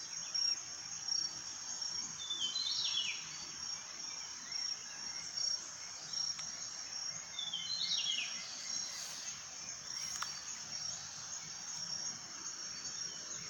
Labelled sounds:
Rufous-breasted Wren (Pheugopedius rutilus)
- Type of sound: song